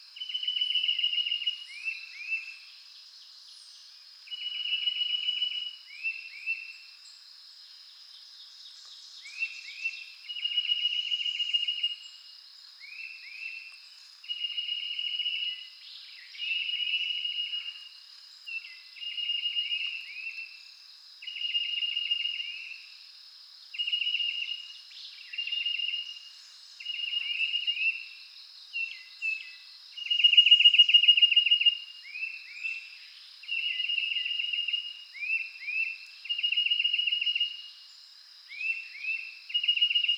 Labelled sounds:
Tufted Titmouse (Baeolophus bicolor)